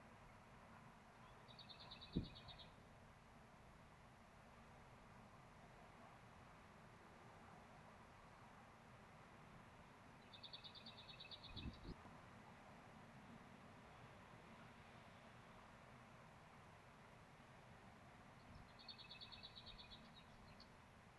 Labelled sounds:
Lesser Whitethroat (Curruca curruca)
- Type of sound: song
- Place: Minnertsga, Waadhoeke, Friesland, Netherlands
- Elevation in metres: 0
- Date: 2021-05-04 10:00